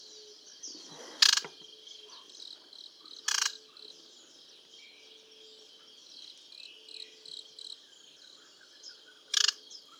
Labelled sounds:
Manchurian Bush Warbler (Horornis canturians)
- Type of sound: call
- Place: Pak Sha O, Sai Kung District, New Territories, Hong Kong, China
- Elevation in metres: 70
- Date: 2019-12-28 07:00
- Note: In degraded shrub. Normalised, 6dB NR. Edited for length